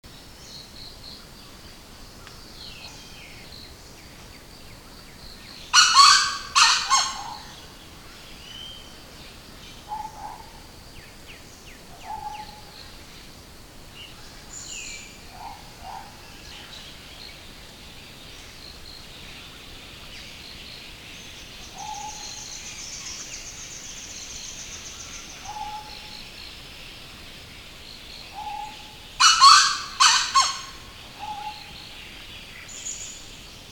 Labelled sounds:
Grey Junglefowl (Gallus sonneratii)
- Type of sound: song
- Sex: male
- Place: Periyar National Park, Kerala, India
- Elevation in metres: 870
- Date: 1998-12-18 07:45
- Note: One male on forest floor along entrance road to the park, Thekkadi